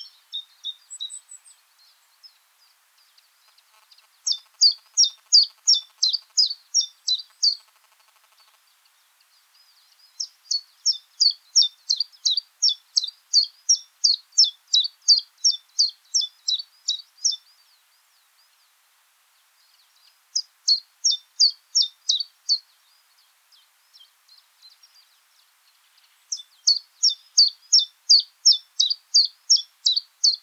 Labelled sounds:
Common Chiffchaff (Phylloscopus collybita)
- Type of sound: song